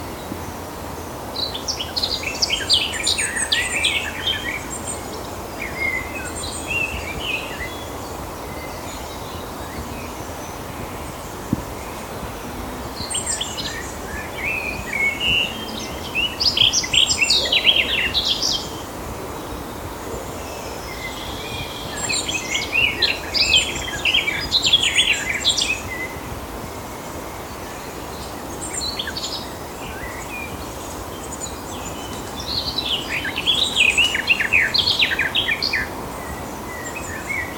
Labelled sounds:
Garden Warbler (Sylvia borin)
- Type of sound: song
- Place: Mölndal, Mölndal Municipality, Västra Götalands län, Sweden
- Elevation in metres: 30
- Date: 2021-06-19 14:15
- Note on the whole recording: recorded with videomic me and FP2. 6 db noisereduction with audacity